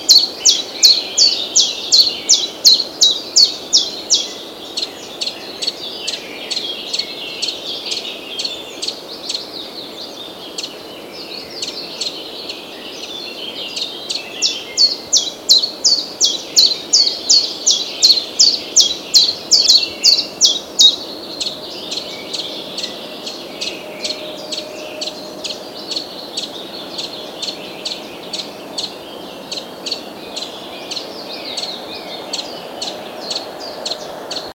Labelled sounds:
Common Chiffchaff (Phylloscopus collybita)
- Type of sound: song